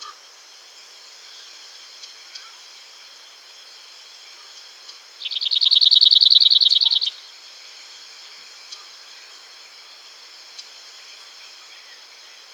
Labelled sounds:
Cirl Bunting (Emberiza cirlus)
- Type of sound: song